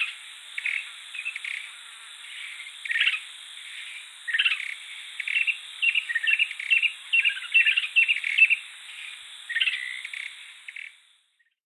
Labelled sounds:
Stripe-chested Antwren (Myrmotherula longicauda)
- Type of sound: song